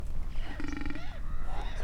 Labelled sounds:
Socotra Cormorant (Phalacrocorax nigrogularis)
- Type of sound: call
- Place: Kalba, Sharjah, United Arab Emirates
- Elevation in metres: 0
- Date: 2022-10-08 15:30
- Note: A group of rescued birds mostly adults but some juveniles therefore hard to know when birds were calling